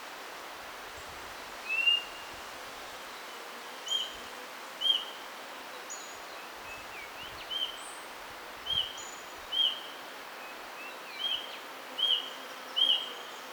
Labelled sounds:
Rusty-breasted Cuckoo (Cacomantis sepulcralis)
- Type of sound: song